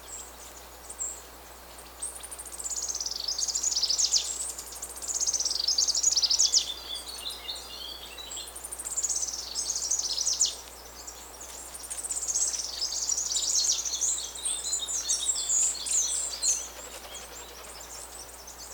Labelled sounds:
Citrine Warbler (Myiothlypis luteoviridis)
- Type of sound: song
- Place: Finca el Vergel, Vereda Toche, limite entre Cajamarca y Salento entre Quindio y Tolima, Colombia
- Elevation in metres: 3600
- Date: 2008-05-04 06:10
- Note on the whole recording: Ref OHM025A 2043. Continuación de XC130340 y XC130341. Grupo no observado en borde de bosque. 50% confiabilidad. 20m del Mic. Vocalización Natural. Camino hacia la Primavera. Grabaciones realizadas en compañía de Diego Duque Montoya